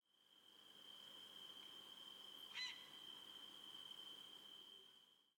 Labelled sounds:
Grey Heron (Ardea cinerea)
- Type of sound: nocturnal flight call
- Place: El Baix Camp (near Riudecols), Tarragona, Catalunya, Spain
- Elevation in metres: 320
- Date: 2021-08-23 01:30